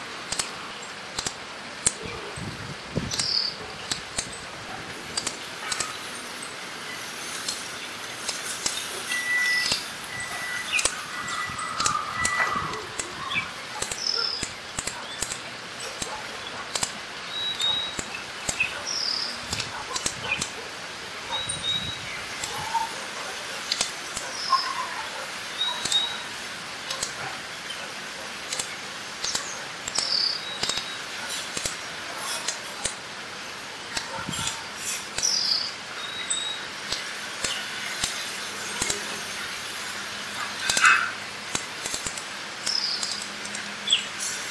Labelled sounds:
Fork-tailed Woodnymph (Thalurania furcata)
- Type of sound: song
- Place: Setor Samambaia, mata seca, perto da UFG-Agronomia, Goiânia-Goiás, Brazil
- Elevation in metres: 750
- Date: 2019-08-26 7:43